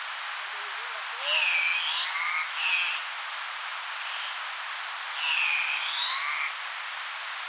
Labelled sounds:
Andean Cock-of-the-rock (Rupicola peruvianus)
- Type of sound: call
- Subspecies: sanguinolentus
- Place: Parque Natural Jardín de Rocas (near Jardín), Jardín, Antioquia, Colombia
- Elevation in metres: 1700
- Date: 2018-08-14 06:30
- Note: grabado con Rode Compact On-Camera Microphone en celular Moto g5 plus con la aplicación RecforgeI